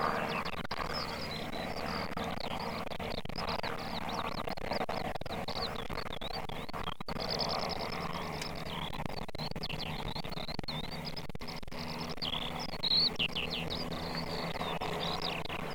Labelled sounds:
Eurasian Skylark (Alauda arvensis)
- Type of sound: song